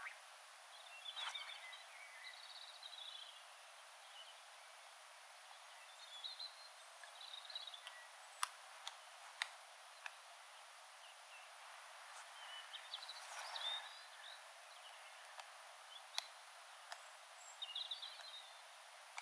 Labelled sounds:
European Nightjar (Caprimulgus europaeus)